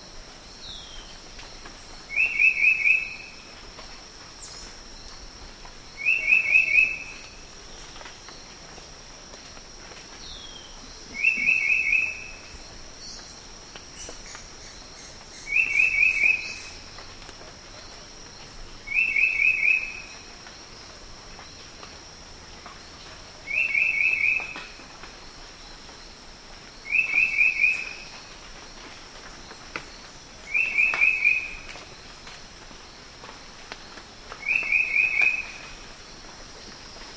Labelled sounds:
Yellow-browed Shrike-Vireo (Vireolanius eximius)
- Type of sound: song